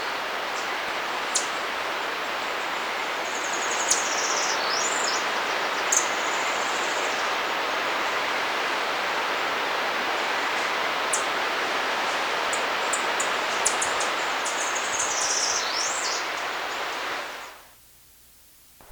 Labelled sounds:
Ashy-throated Bush Tanager (Chlorospingus canigularis)
- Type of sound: call